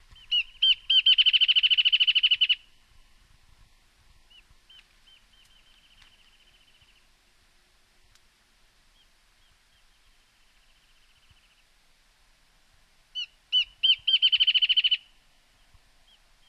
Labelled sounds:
Wrentit (Chamaea fasciata)
- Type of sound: song
- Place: Mount Laguna, CA, United States
- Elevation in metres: 1400
- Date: 2007-02-21 07:10
- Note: ID certainty 100%. (Archiv. tape 501 side A track 64 seq. A)